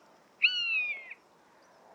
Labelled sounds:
Common Buzzard (Buteo buteo)
- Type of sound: call
- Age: adult
- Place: Daviaud lim21-23, France
- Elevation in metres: 0
- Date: 2023-04-21 11:05